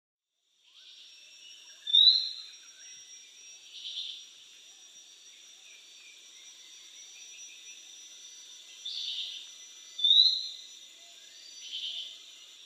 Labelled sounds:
Malayan Black-capped Babbler (Pellorneum nigrocapitatum)
- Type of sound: call, song
- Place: Kuala Terenggan area. Taman Negara, Pahang, Malaysia
- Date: 2014-06-03 11:30